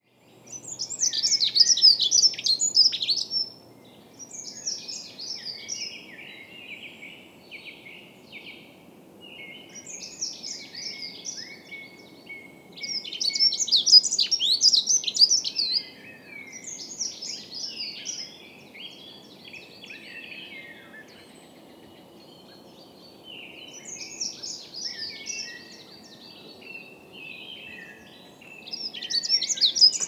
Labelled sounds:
Dunnock (Prunella modularis)
- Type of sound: song
- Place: Gemeinde Dünserberg (near Dünserberg), Feldkirch, Vorarlberg, Austria
- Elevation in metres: 1400
- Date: 2024-04-05 08:00
- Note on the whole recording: wSNR 47db(ISO/ITU)